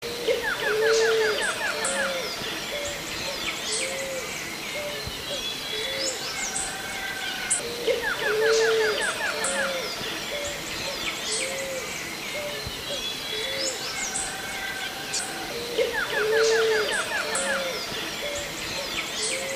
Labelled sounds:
Variable Antshrike (Thamnophilus caerulescens)
- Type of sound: song
- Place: Brazil Juiz de Fora, Minas Gerais, Brazil
- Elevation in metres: 700
- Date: 2012-11-03 08:00